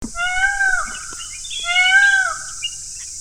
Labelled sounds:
Indian Peafowl (Pavo cristatus)
- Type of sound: call
- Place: Paikul Village, Melauli, Goa, India
- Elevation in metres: 100
- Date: 2010-05-07 07:00